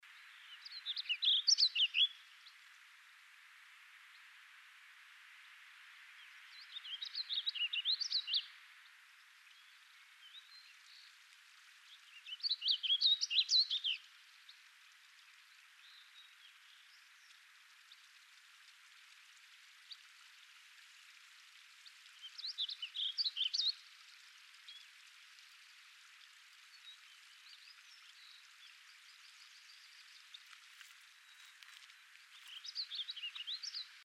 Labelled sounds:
Warbling Vireo (Vireo gilvus)
- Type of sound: song
- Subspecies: brewsteri
- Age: adult
- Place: Lamoille Canyon, Ruby Mountains, Nevada, United States
- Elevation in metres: 2600
- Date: 2018-06-11 06:41